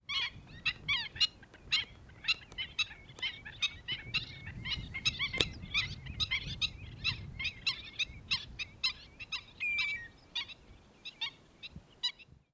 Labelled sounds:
Black-winged Stilt (Himantopus himantopus)
- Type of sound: call
- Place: Cabanas de Tavira (near Cabanas), Tavira, Faro, Portugal
- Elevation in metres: 0
- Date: 2020-04-22 18:58